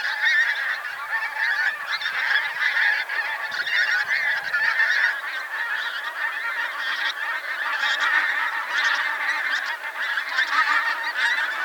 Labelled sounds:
Pink-footed Goose (Anser brachyrhynchus)